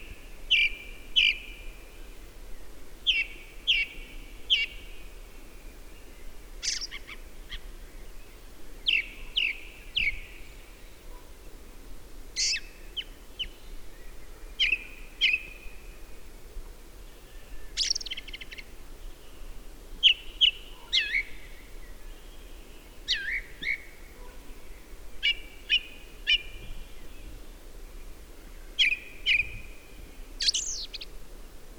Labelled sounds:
Ring Ouzel (Turdus torquatus)
- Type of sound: song